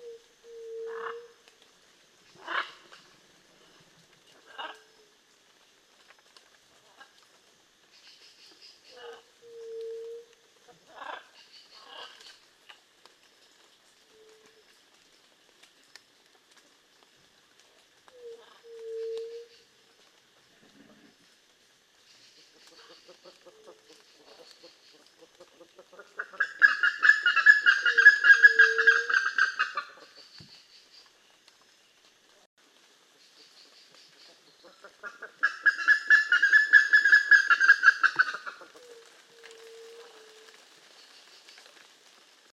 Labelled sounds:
Plumbeous Ibis (Theristicus caerulescens)